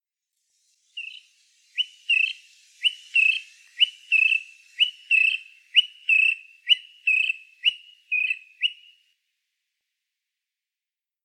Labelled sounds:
Greater Honeyguide (Indicator indicator)
- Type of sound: call
- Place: Klerksdorp, Southern DC, North West, South Africa
- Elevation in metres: 1400
- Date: 2018-10-14 14:30
- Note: Lots of extraneous noise removed. In large stand of Bluegums